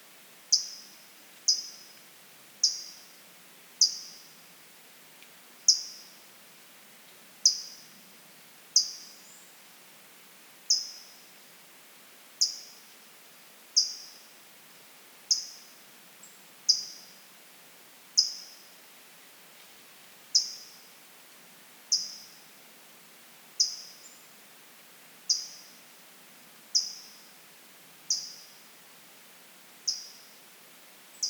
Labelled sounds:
Hooded Warbler (Setophaga citrina)
- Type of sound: call